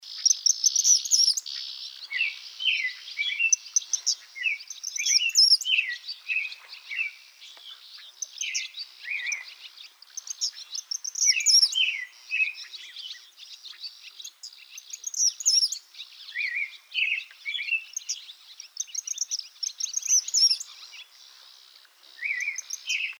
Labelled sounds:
Eastern Kingbird (Tyrannus tyrannus)
- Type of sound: dawn song
- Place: Old Post No. 43 (near Fir Mountain), Division No. 3, Saskatchewan, Canada
- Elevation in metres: 850
- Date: 2014-06-08 04:11